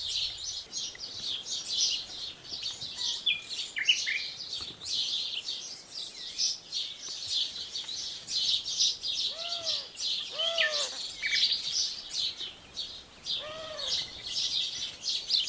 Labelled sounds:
House Sparrow (Passer domesticus)